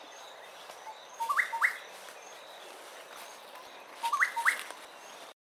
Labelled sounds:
Gorgeous Bushshrike (Telophorus viridis)
- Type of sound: song
- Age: adult
- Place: Mutare, Manicaland Province, Zimbabwe
- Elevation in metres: 1500
- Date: 2019-12-10 06:30
- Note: Two call sequences from a Gorgeous Bushshrike in scattered low trees and shrubs and grassland on the edge of forest in the early morning in mid summer